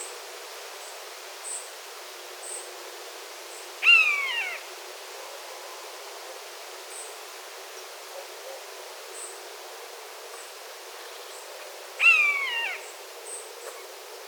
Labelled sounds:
Common Buzzard (Buteo buteo)